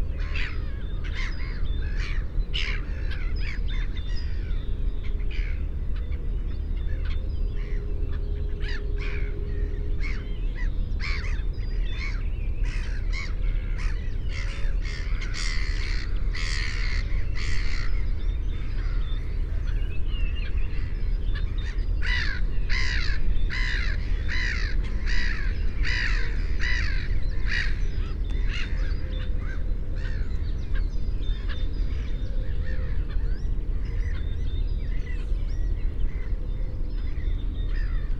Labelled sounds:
Black-headed Gull (Chroicocephalus ridibundus)